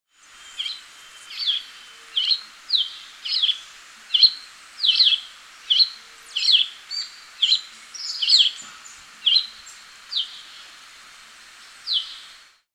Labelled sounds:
Crimson-backed Tanager (Ramphocelus dimidiatus)
- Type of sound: song
- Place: RNA El Paujil, Santander, Colombia
- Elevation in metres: 310
- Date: 2011-02-03 11:00